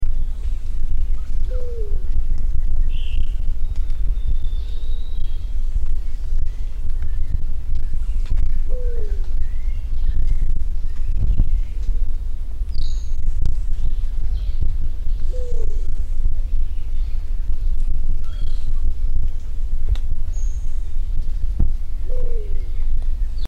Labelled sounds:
Ochre-bellied Dove (Leptotila ochraceiventris)
- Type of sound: song
- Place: Cerro Blanco Reserva, Guayas, Ecuador
- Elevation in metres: 200
- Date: 2007-02-04 10:00